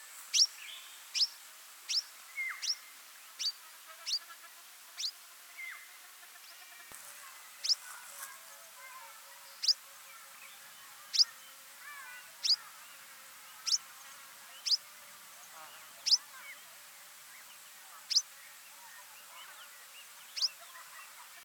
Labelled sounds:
Malindi Pipit (Anthus melindae)
- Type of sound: call